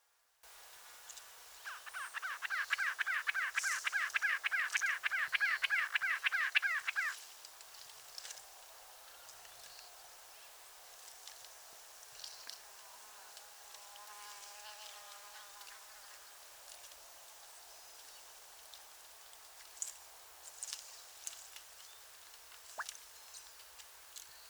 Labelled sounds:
Boucard's Wren (Campylorhynchus jocosus)
- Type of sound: call
- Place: Ahijadero, Tepelmeme Villa de Morelos Municipality, Oaxaca, Mexico
- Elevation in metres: 2100
- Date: 2021-12-31 10:00